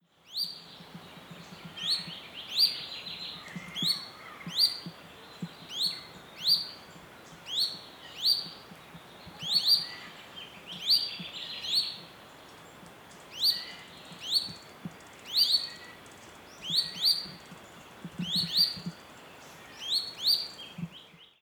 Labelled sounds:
Yellow-olive Flatbill (Tolmomyias sulphurescens)
- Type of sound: song
- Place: Florida, Santa Cruz, Bolivia
- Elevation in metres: 1100
- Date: 2015-08-28 09:00